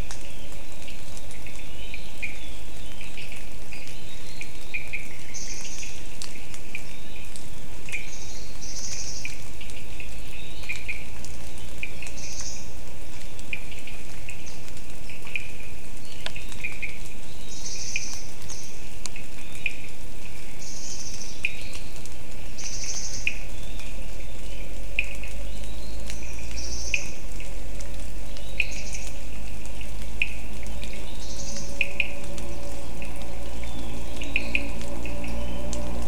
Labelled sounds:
Black-and-orange Flycatcher (Ficedula nigrorufa)
- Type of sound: call